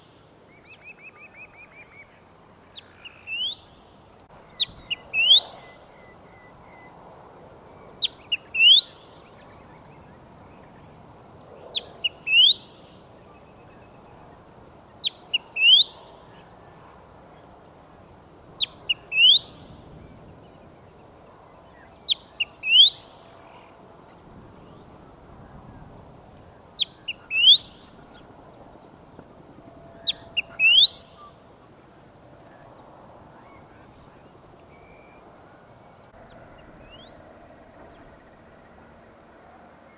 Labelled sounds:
Southern Scrub Robin (Drymodes brunneopygia)
- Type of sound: song
- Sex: male
- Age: adult
- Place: Monarto Woodlands (near Monarto), The Rural City of Murray Bridge, South Australia, Australia
- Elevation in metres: 170
- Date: 2022-09-25 08:00
- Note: The park comprises remnant mallee woodland mostly yellow mallee (Eucalyptus incrassata), dry heathland, slender cypress pine (Callitris gracilis) and broom bush (Melaleuca uncinata). Adult singing from beneath a low shrub. Foraged on the ground so decent views were had of it singing at close range. High Pass filter 250hrz. Normalization -3db